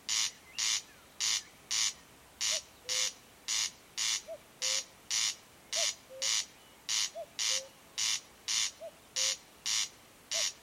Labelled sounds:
Corn Crake (Crex crex)
- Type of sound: song